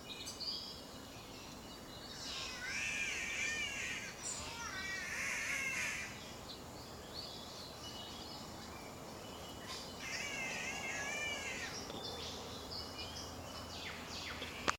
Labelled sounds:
Green Catbird (Ailuroedus crassirostris)
- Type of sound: call